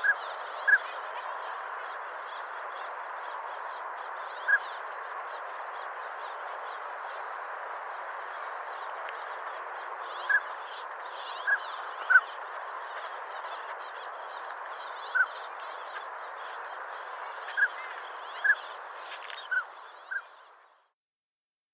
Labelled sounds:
Eurasian Teal (Anas crecca)
- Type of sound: call
- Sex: female, male
- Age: adult
- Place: Dublin, Dublin City, County Dublin, Ireland
- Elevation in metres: 0
- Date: 2020-12-30 10:00
- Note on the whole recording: Recorded at North Bull Island